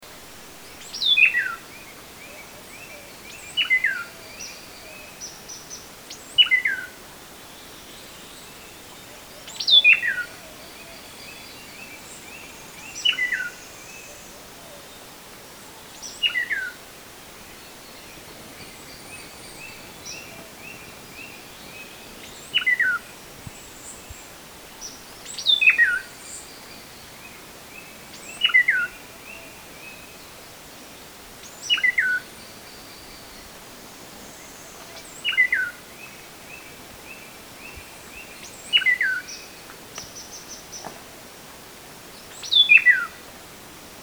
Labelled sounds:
Grey-breasted Wood Wren (Henicorhina leucophrys)
- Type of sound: song
- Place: Reserva Natural La Planada, Ricaurte, Narino, Colombia
- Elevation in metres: 1400
- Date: 2017-07-30 07:00